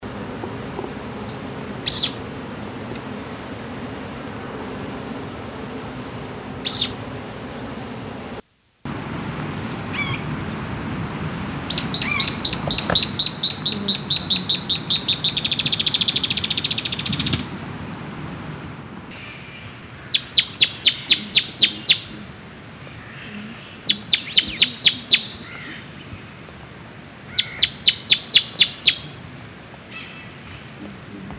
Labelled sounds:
Bolivian Earthcreeper (Tarphonomus harterti)
- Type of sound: call, song
- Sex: female
- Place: Chuquisaca: Cerro Palmarcito, Bolivia
- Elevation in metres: 2450
- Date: 1995-03-14
- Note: A female, collected (CBF 02783). Dodonea scrub. Ref.: NK CVIIA 370-374, 385-386, 390-395